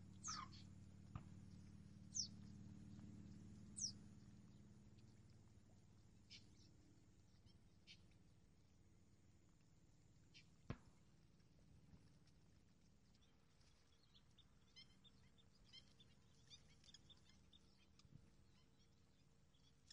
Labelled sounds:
Black-headed Weaver (Ploceus melanocephalus)